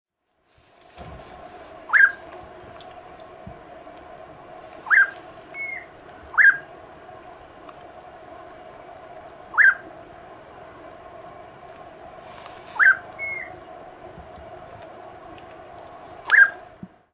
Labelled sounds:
Grey-sided Scimitar Babbler (Erythrogenys swinhoei)
- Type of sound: call
- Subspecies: swinhoei
- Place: Sanming Shi, Fujian Sheng, China
- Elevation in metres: 600
- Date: 2017-02-19 09:00
- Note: Volume slightly increased and noise reduced